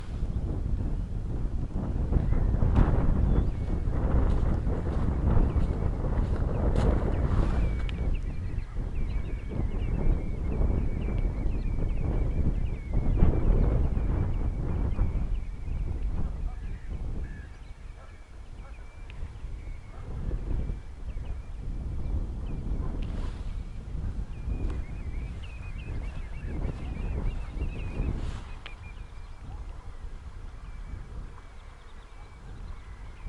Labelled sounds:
Common Redshank (Tringa totanus)
- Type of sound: alarm call, call, flight call
- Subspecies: totanus
- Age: adult
- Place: Gmina Kęty (near Malec), Powiat oświęcimski, Małopolskie, Poland
- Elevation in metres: 260
- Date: 2022-04-16 18:35
- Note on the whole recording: strong background wind